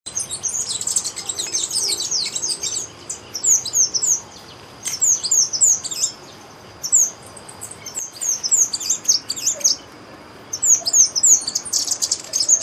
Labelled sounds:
Chestnut-vented Conebill (Conirostrum speciosum)
- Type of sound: song
- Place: Setor Samambaia, mata seca, perto da UFG-Agronomia, Goiânia-Goiás, Brazil
- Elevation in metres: 750
- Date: 2018-03-01 07:40